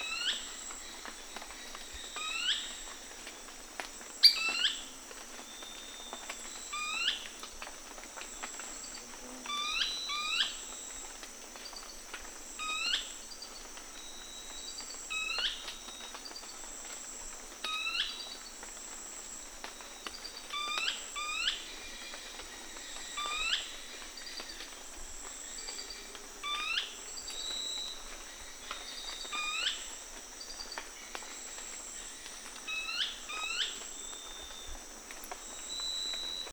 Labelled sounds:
Brownish Twistwing (Cnipodectes subbrunneus)
- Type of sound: song